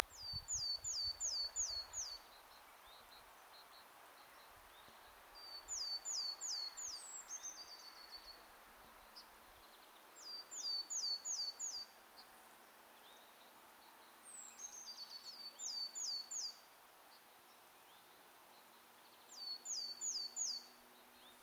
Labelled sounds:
Willow Tit (Poecile montanus)
- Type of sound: song
- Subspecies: rhenanus
- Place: Gampelen, Erlach, Bern, Switzerland
- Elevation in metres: 440
- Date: 2017-02-18 10:30